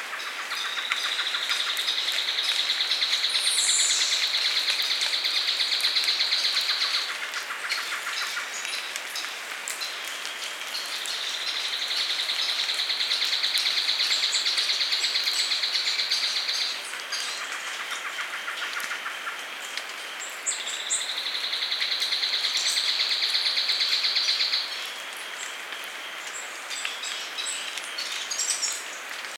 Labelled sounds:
Silvery-fronted Tapaculo (Scytalopus argentifrons)
- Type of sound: song